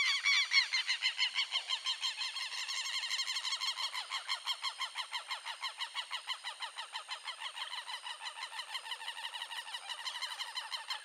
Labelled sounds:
Southern Lapwing (Vanellus chilensis)
- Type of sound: alarm call